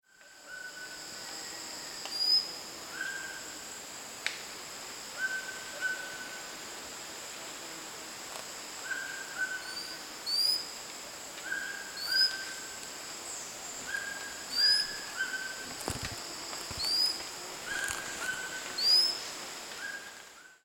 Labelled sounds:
Dusky Purpletuft (Iodopleura fusca)
- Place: Reserve Naturelle de la Trinite, French Guiana
- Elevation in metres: 150
- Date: 2009-10-19